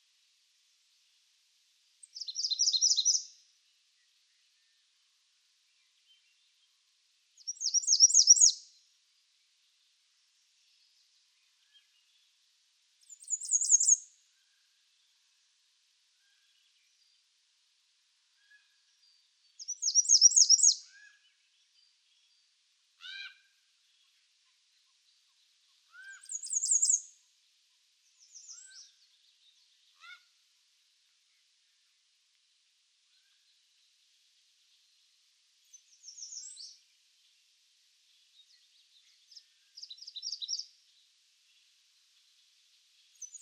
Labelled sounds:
American Redstart (Setophaga ruticilla)
- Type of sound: song